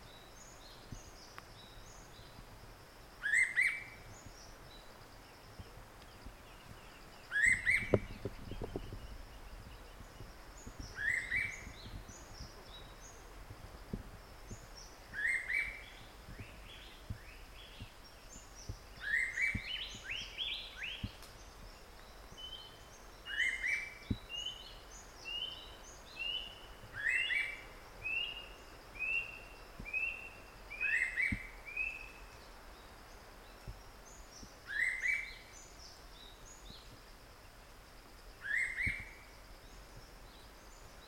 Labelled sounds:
Ornate Pitta (Pitta concinna)
- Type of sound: call